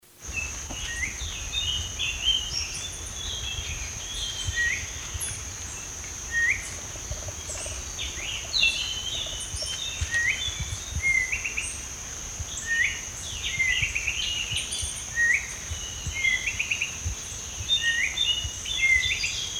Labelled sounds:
Yellow-backed Oriole (Icterus chrysater)
- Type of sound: song
- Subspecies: giraudii
- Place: Magdalena: San Lorenzo ridge, Sierra Nevada de Santa Marta, Colombia
- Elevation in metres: 1450
- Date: 2007-02-23 15:15
- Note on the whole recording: Clearing in humid forest with coffee. Krabbe (2008) cut 2. Tape reference: B 414-431